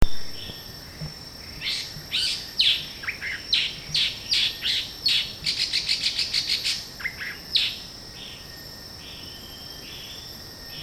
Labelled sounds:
Bronzed Drongo (Dicrurus aeneus)
- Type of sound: call
- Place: Tsawlaw (near Rawngtsaw), Myitkyina, Kachin, Myanmar
- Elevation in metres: 750
- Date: 2009-05-12 12:00